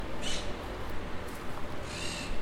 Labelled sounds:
Monk Parakeet (Myiopsitta monachus)
- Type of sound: call
- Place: Baix Camp (near Cambrils), Tarragona, Catalunya, Spain
- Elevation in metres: 0
- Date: 2020-06-07 10:30